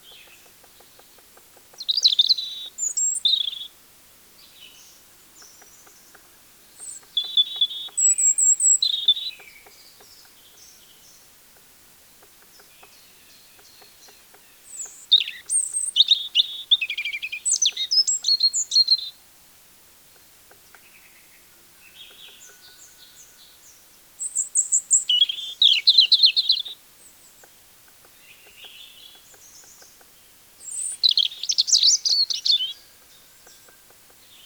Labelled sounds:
European Robin (Erithacus rubecula)
- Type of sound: song